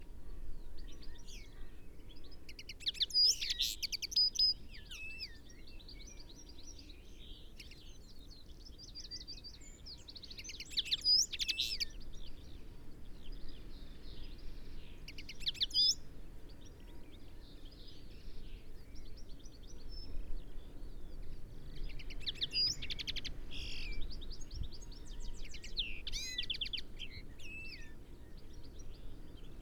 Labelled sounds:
Common Linnet (Linaria cannabina)
- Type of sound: song
- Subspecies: cannabina
- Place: Ryedale Disrict, (near Helperthorpe), North Yorkshire, England, United Kingdom
- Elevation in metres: 80
- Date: 2020-04-18 06:38